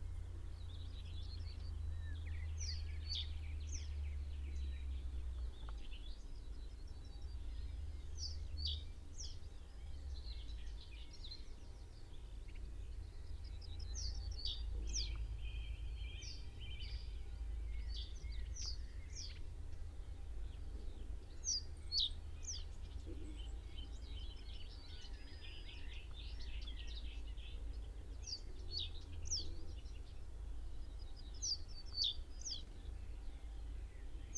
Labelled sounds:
Common Reed Bunting (Emberiza schoeniclus)
- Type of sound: song